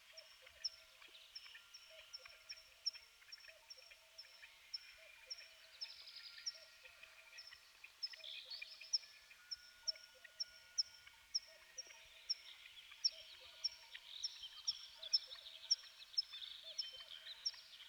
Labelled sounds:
Rock Partridge (Alectoris graeca)
- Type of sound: song